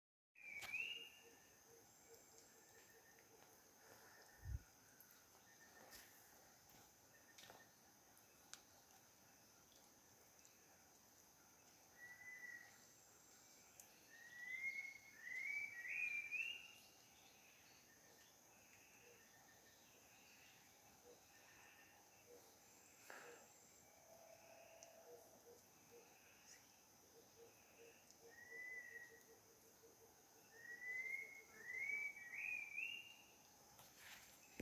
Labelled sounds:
Fraser's Rufous Thrush (Stizorhina fraseri)
- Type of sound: call
- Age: adult
- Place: Minziro, Missenyi, Kagera Region, Tanzania
- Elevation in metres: 1200
- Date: 2020-03-01 04:30